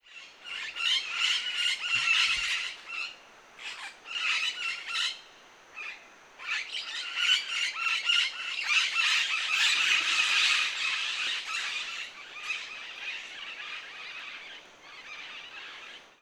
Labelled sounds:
White-capped Parrot (Pionus seniloides)
- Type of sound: call, flight call
- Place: Tandayapa Bird Lodge, Tandayapa Valley, Pichincha, Ecuador
- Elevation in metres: 1700
- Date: 2015-02-21 17:00
- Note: Sennheiser ME66 + K6 + FEL 3.5 MX + Sony PCM-M10; fade in/fade out with Audacity